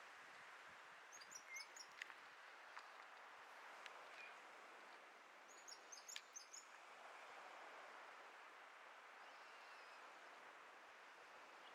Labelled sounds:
Cattle Tyrant (Machetornis rixosa)
- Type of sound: duet, song
- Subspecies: flavigularis
- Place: San Bernardo Del Viento, Córdoba, Colombia
- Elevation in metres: 1
- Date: 2016-05-07 10:20
- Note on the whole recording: Duet song from two birds (a pair) perched in canopy of small tree at margin of sandy beach. Recording filtered for clarity